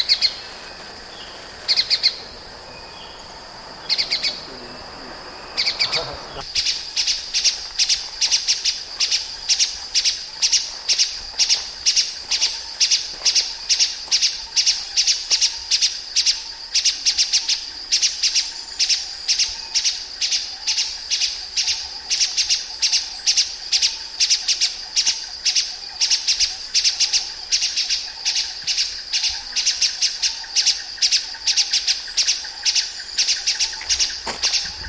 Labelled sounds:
Bornean Spiderhunter (Arachnothera everetti)